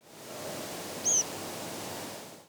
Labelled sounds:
Tree Pipit (Anthus trivialis)
- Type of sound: flight call
- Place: Cordes-sur-Ciel, Tarn, Occitanie, France
- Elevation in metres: 280
- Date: 2021-08-18 06:00
- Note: High-pass filtered (500Hz, 12dB). fr-2le + em272 clippy xlr + 30cm parabola